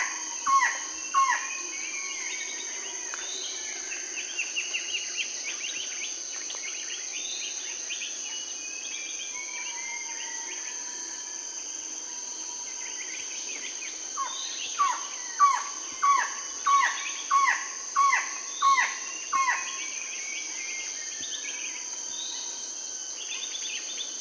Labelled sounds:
Red-naped Trogon (Harpactes kasumba)
- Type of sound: song